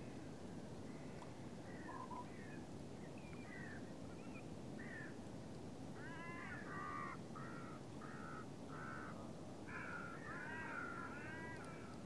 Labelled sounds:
Little Egret (Egretta garzetta)
- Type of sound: call